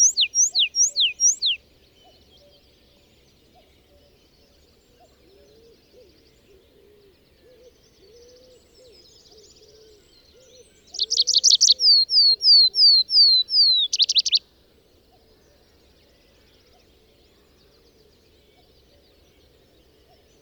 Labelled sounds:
Tree Pipit (Anthus trivialis)
- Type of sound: song